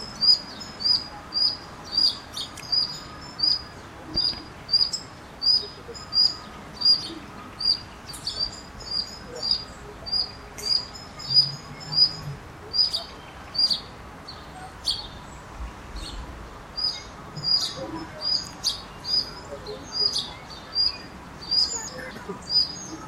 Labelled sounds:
Collared Flycatcher (Ficedula albicollis)
- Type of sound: alarm call